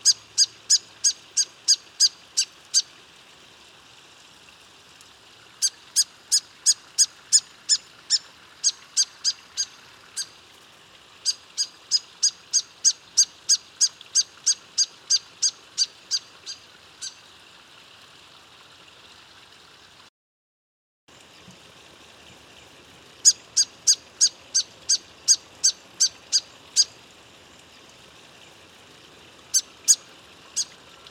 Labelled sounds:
Grey Fantail (Rhipidura albiscapa)
- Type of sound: call